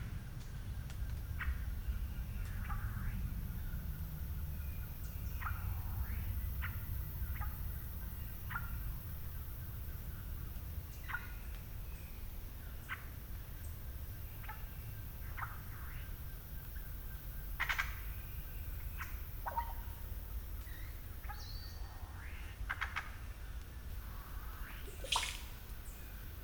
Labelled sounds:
Chestnut-headed Oropendola (Psarocolius wagleri)